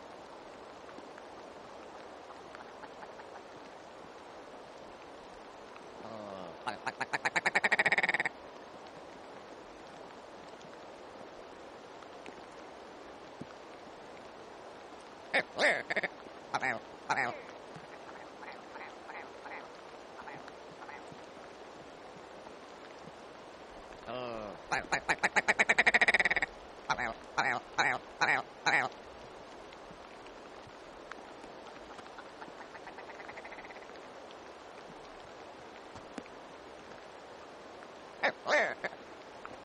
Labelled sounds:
Willow Ptarmigan (Lagopus lagopus)
- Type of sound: call